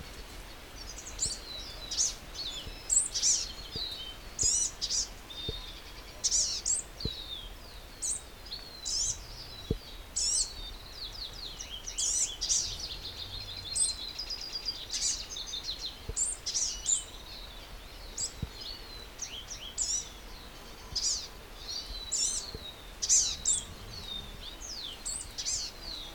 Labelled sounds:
Blue-grey Gnatcatcher (Polioptila caerulea)
- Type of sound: call